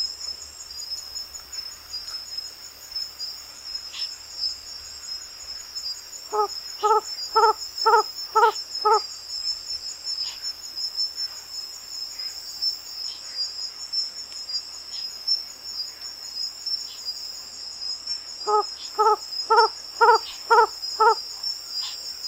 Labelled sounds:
Torotoroka Scops Owl (Otus madagascariensis)
- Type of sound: song